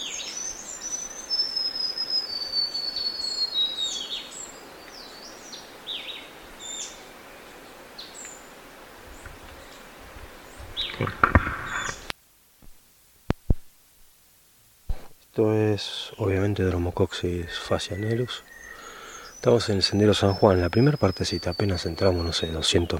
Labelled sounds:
Pheasant Cuckoo (Dromococcyx phasianellus)
- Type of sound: song